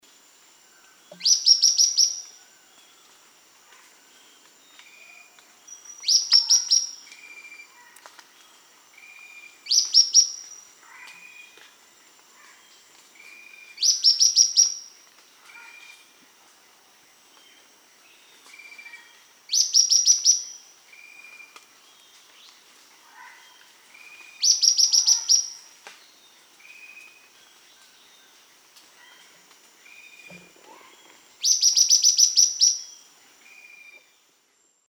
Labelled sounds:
Plain Xenops (Xenops minutus)
- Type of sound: song
- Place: Cristalino Jungle Lodge, MT, Brazil
- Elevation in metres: 260
- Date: 2000-09-12 07:27
- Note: transitional, riverside forest - at first very agitated by playback but towards the end closer to natural song